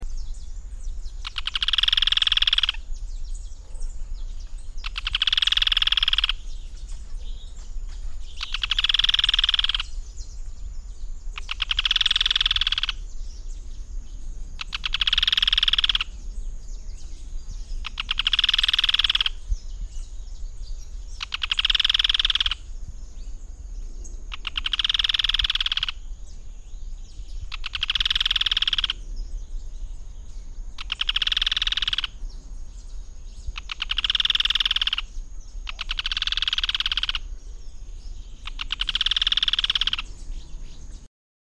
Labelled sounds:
Yellow-chinned Spinetail (Certhiaxis cinnamomeus)
- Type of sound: song
- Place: Belo Oriente, Belo Oriente, Minas Gerais, Brazil
- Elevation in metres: 260
- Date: 2015-07-27 12:00